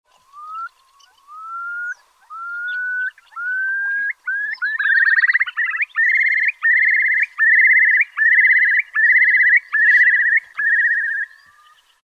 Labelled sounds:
Eurasian Curlew (Numenius arquata)
- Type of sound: flight call, song
- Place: Gmina Trzcianne (near Szorce), moniecki, podlaskie, Poland
- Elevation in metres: 100
- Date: 2015-05-18 20:00
- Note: Bird following female